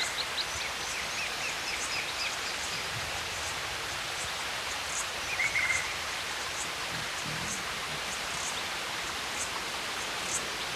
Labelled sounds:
Chami Antpitta (Grallaria alvarezi)
- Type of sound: song